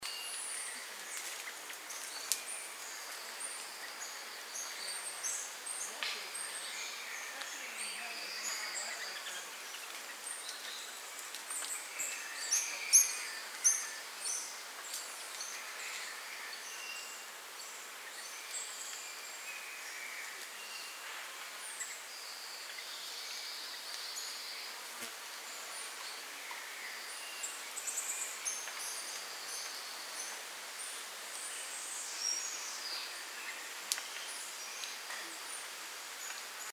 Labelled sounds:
Black-capped Antwren (Herpsilochmus atricapillus)
- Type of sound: call
- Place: Serra de Baturité, Ceará, Brazil
- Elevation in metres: 800
- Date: 2013-01-14 15:30
- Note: Foraging calls from a trio of birds well after playback. Perched about 15m up in small tree at edge. Male was a gray-breasted type, female did not seem particularly strongly tawny on face